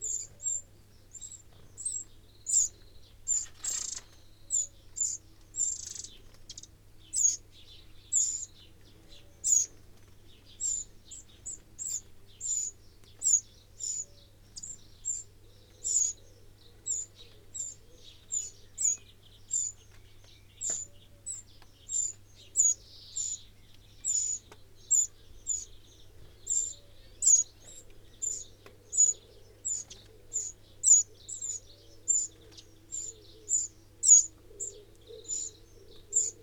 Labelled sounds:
Eurasian Wren (Troglodytes troglodytes)